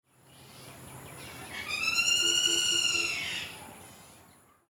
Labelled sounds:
Black-rumped Flameback (Dinopium benghalense)
- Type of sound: song
- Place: Jessore Sadar Upazila, Jessore, Khulna Division, Bangladesh
- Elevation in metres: 25
- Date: 2015-08-04 11:30